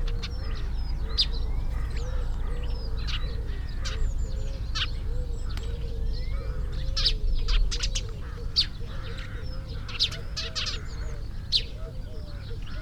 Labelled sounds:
Eurasian Tree Sparrow (Passer montanus)
- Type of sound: call